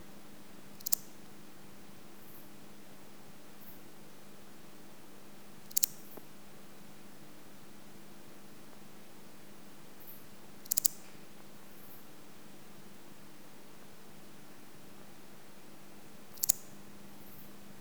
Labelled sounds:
Perez's Saddle Bush-cricke (Parasteropleurus perezii)
- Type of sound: calling song
- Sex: male
- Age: adult
- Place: Valencia, Playa de la Dehesas s.Valencia, Spain
- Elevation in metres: 10
- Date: 1980-09-27
- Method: studio recording
- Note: Filename: urpe8010_250.wav; light: position-detection lamp; tape no.: R80-6